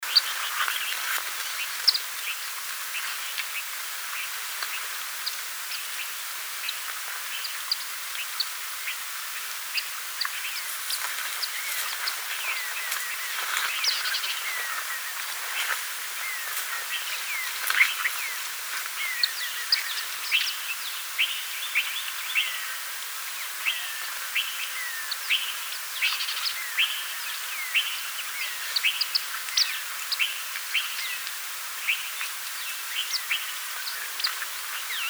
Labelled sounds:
White-bellied Minivet (Pericrocotus erythropygius)
- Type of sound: call
- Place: North of Siyana, Rajasthan, India
- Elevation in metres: 280
- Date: 2014-01-17 16:55
- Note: Calls from a bird in a flock of five - both sexes present. Probably more than one bird calling on this cut. In an area of natural Acacia. Same group as in XC165839, XC165840, XC165842